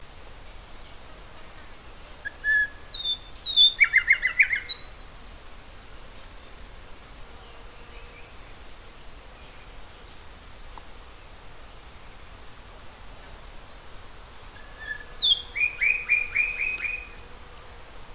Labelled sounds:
Banded Wren (Thryophilus pleurostictus)
- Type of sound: song
- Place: Tehuantepec, Oaxaca, Mexico
- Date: 2001-03-16 09:30
- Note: ID certainty 100%. (Archiv. tape 123 side A track 51 seq. A)